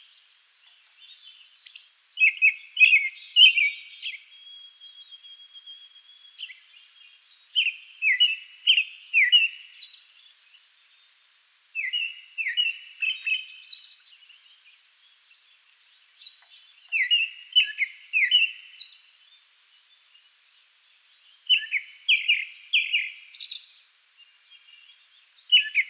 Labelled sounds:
American Robin (Turdus migratorius)
- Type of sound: song